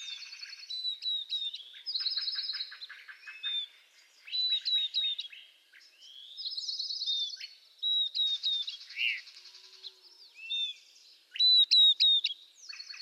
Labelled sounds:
Northern Beardless Tyrannulet (Camptostoma imberbe)
- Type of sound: dawn song